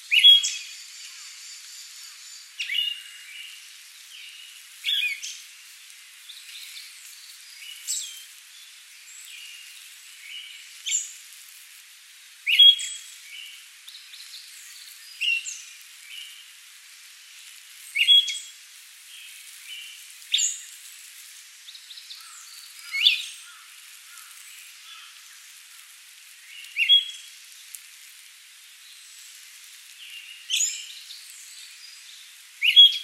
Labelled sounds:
Siberian Thrush (Geokichla sibirica)
- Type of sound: song